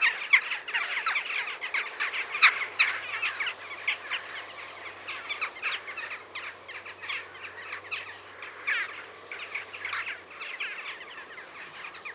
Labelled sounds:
Western Jackdaw (Coloeus monedula)